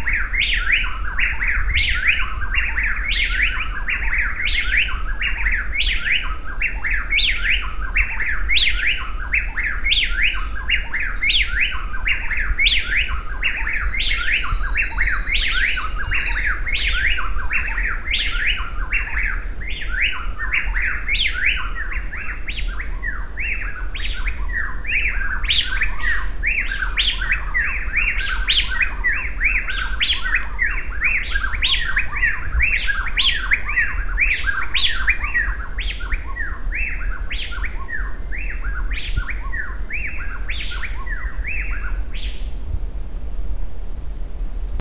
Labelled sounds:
Plain-tailed Wren (Pheugopedius euophrys)
- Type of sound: song